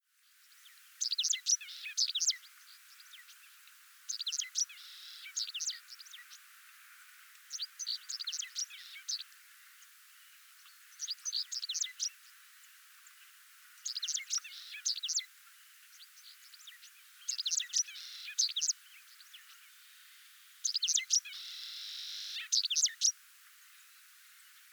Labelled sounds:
Correndera Pipit (Anthus correndera)
- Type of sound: song
- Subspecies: chilensis
- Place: Lampa, Chacabuco, Región Metropolitana, Chile
- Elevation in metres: 480
- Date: 2017-07-14 05:30
- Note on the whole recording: The bird was flying over my head and shown itself to me